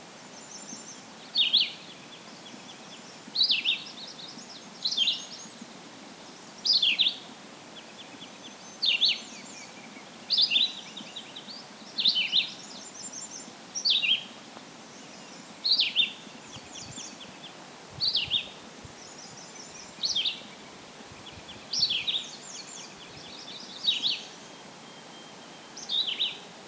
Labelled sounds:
Philadelphia Vireo (Vireo philadelphicus)
- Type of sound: song
- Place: Division No. 6, Subd. D (near Bishop's Falls), Division No. 6, Newfoundland and Labrador, Canada
- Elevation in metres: 60
- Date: 2018-06-17 08:30